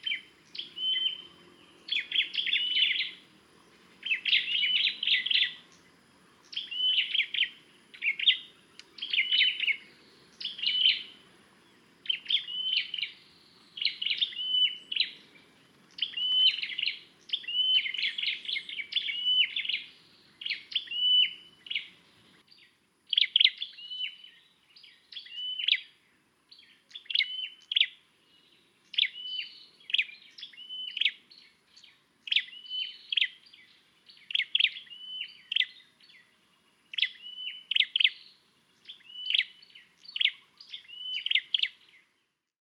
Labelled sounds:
Ashy Tailorbird (Orthotomus ruficeps)